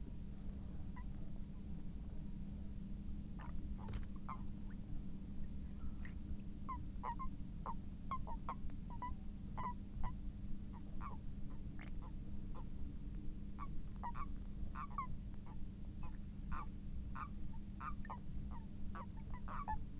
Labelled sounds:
Common Toad (Bufo bufo)
- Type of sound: advertisement call